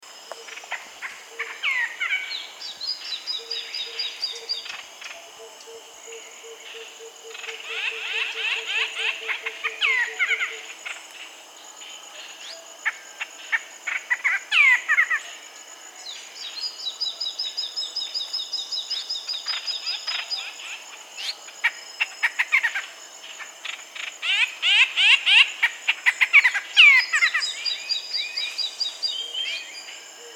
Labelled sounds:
Grey-olive Greenbul (Phyllastrephus cerviniventris)
- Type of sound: song
- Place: Lujeri Tea Estate, Mt Mulanje, Mulanje, Southern Region, Malawi
- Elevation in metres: 700
- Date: 2015-12-11 06:02